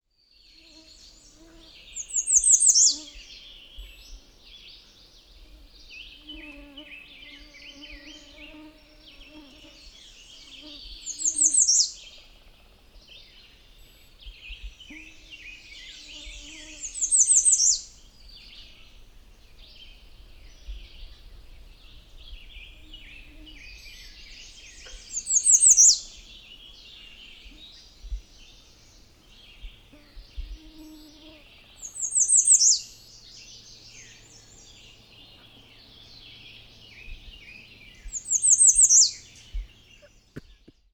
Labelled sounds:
American Redstart (Setophaga ruticilla)
- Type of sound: song
- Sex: male
- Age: adult
- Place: Brownfield Bog WMA, Oxford Co., Maine, United States
- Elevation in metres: 120
- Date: 2017-06-11 6:16
- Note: Two males in the same tree singing, same birds as XC629100